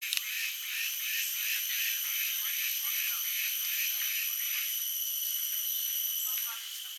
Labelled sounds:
Black-and-red Broadbill (Cymbirhynchus macrorhynchos)
- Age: adult
- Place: Sungei Buloh Wetland Reserve, Singapore
- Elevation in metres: 10
- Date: 2022-05-28 10:30